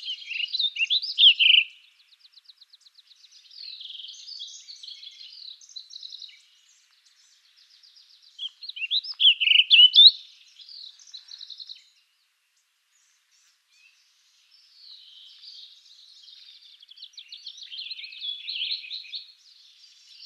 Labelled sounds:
Warbling Vireo (Vireo gilvus)
- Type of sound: song